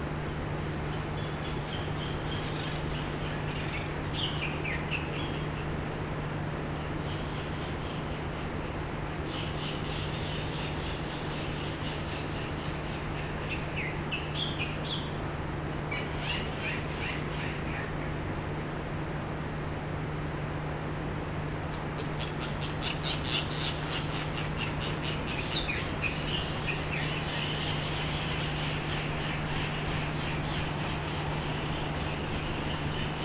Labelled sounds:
White Tern (Gygis alba)
- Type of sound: call